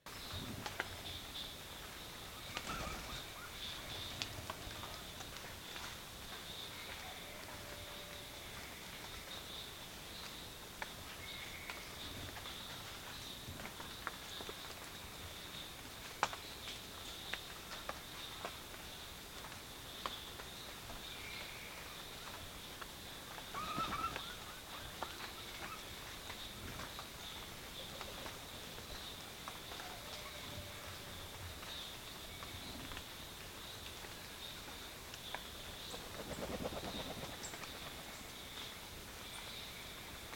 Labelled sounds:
Andean Guan (Penelope montagnii)
- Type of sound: call, mecánico/call
- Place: Sisavita, Carrizal, Cucutilla, Norte de Santander, Colombia
- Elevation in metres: 2150
- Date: 2002-04-02